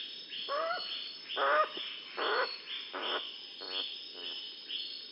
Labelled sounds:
Negros Scops Owl (Otus nigrorum)
- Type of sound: call
- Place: Libertad (near Buruanga), Aklan, Western Visayas, Philippines
- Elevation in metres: 360
- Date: 2017-05-27 20:00